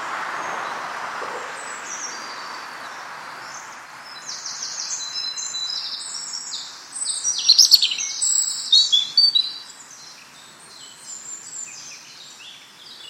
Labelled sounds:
European Robin (Erithacus rubecula)
- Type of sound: song